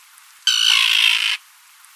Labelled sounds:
Common Tern (Sterna hirundo)
- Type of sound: flight call
- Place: Sarzeau, Morbihan, Brittany, France
- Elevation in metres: 0
- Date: 2014-07-27 13:00